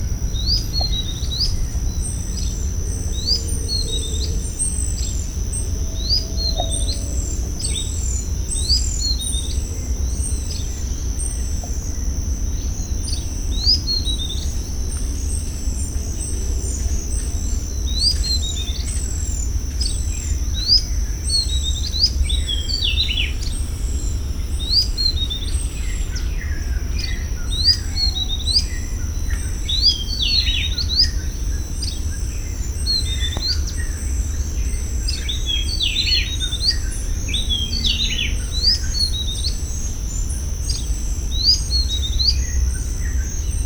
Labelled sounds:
Brown-capped Tyrannulet (Ornithion brunneicapillus)
- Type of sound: song
- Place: Old Gamboa Road, Panama Province, Panama
- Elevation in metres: 90
- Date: 2017-11-14 06:07
- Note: Singing from the top of the canopy, out of view